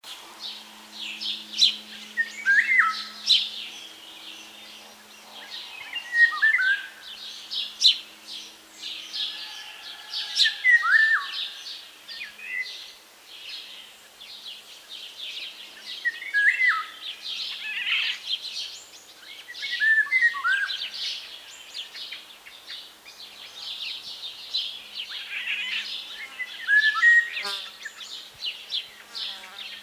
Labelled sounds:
Eurasian Golden Oriole (Oriolus oriolus)
- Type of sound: song
- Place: Brac, Postira env., Croatia
- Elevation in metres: 110
- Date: 2019-06-18 13:20
- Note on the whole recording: Three birds in trees in the village of Dol close to Postira